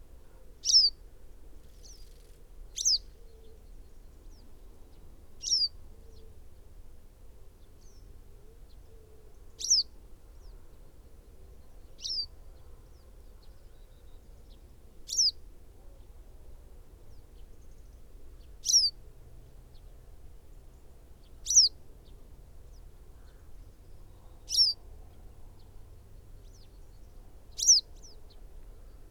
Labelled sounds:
Western Yellow Wagtail (Motacilla flava)